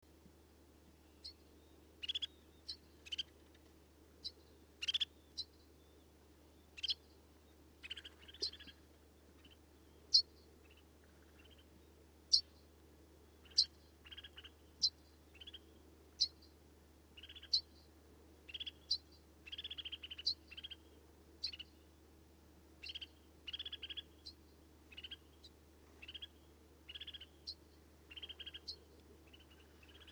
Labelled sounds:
Snow Bunting (Plectrophenax nivalis)
- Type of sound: call
- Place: Ny-Ålesund, Svalbard, Norway
- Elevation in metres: 10
- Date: 2007-07-13